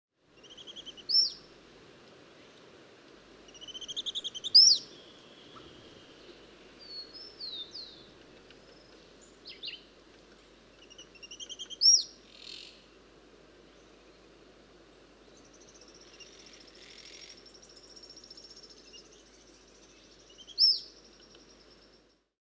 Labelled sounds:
Southern Scrub Flycatcher (Sublegatus modestus)
- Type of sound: song
- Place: Taco Pozo, Chaco, Argentina
- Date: 2013-10-22 10:00